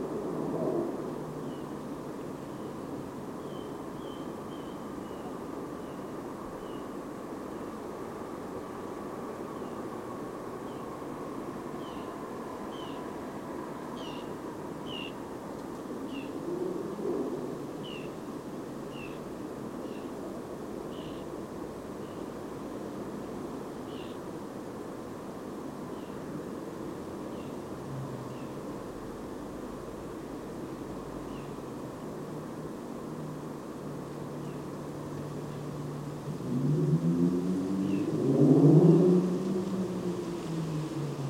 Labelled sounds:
Common Tern (Sterna hirundo)
- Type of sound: flight call
- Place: Chesterton, Cambridge, United Kingdom
- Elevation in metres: 10
- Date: 2018-08-28 23:41